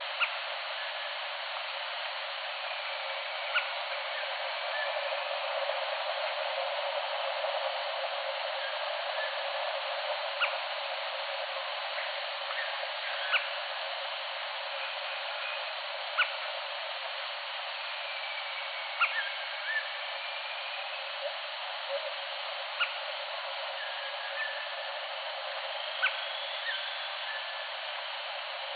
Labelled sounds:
Pompadour Cotinga (Xipholena punicea)
- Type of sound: call
- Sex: female
- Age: adult
- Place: Manaus. INPA tower on ZF-2, Brazil
- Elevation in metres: 110
- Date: 2020-03-08 09:00